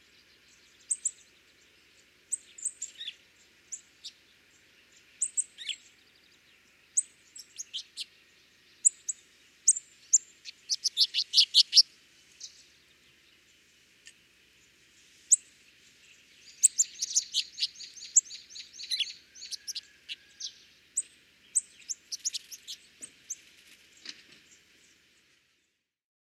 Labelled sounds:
Citron-headed Yellow Finch (Sicalis luteocephala)
- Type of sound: call